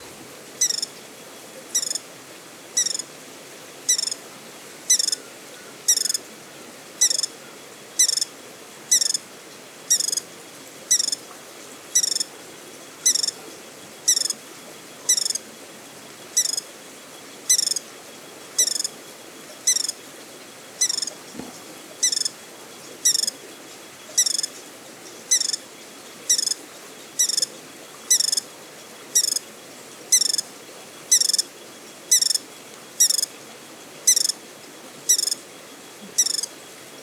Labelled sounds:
Brazilian Ruby (Clytolaema rubricauda)
- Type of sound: song
- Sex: female
- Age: adult
- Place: Rio Bonito de Baixo - Nova Friburgo - RJ, Brazil
- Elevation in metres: 800
- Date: 2022-07-11 08:10